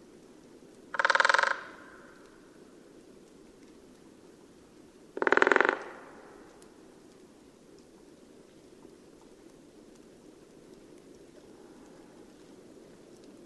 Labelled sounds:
Great Spotted Woodpecker (Dendrocopos major)
- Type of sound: drumming